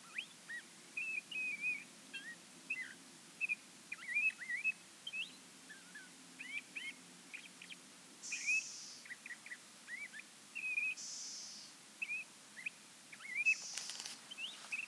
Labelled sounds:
LeConte's Thrasher (Toxostoma lecontei)
- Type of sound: song